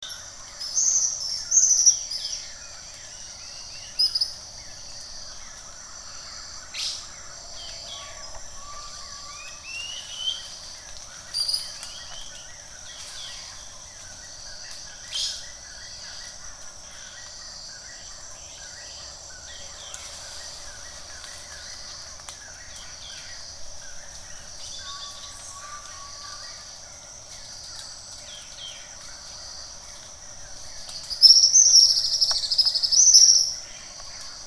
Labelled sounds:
Tropical Kingbird (Tyrannus melancholicus)
- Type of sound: song
- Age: adult
- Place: Rio Branco, Parque Zoobotânico da Universidade Federal do Acre, Brazil
- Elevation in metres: 160
- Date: 2017-06-29 07:00
- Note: FCF02204 - Fonoteca Casa da Floresta